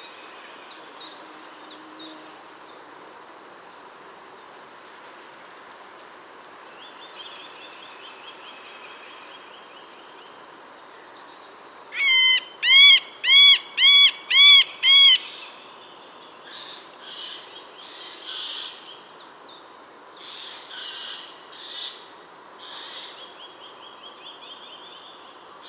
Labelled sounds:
Middle Spotted Woodpecker (Dendrocoptes medius)
- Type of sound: song